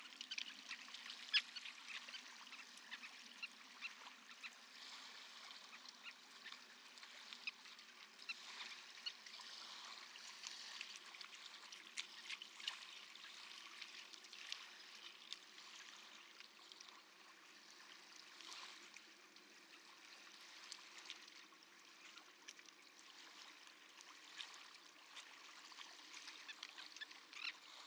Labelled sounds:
Common Tern (Sterna hirundo)
- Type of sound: call, flight call, short calls
- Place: Sääre, Saaremaa Parish, Saare maakond, Estonia
- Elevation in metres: 0
- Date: 2020-07-10 06:00